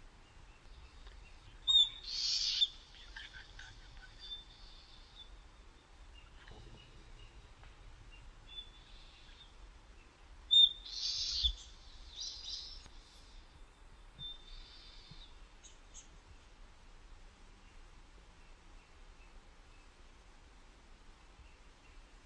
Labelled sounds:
Ochre-rumped Antbird (Drymophila ochropyga)
- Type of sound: song